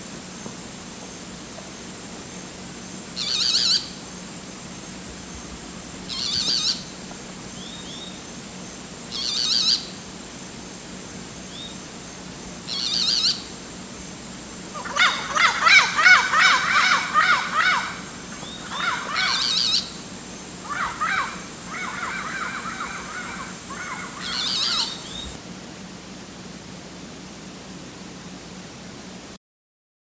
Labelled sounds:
Boat-billed Flycatcher (Megarynchus pitangua)